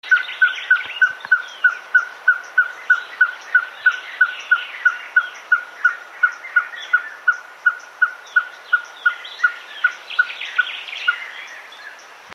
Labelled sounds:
Red-fronted Tinkerbird (Pogoniulus pusillus)
- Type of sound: call
- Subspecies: pusillus
- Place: False Bay Park, South Africa
- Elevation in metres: 20
- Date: 2010-01-05 9:24